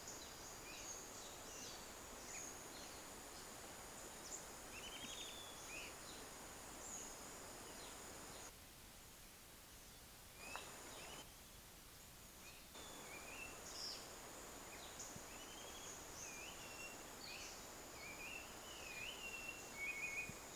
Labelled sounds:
Pale-vented Thrush (Turdus obsoletus)
- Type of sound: song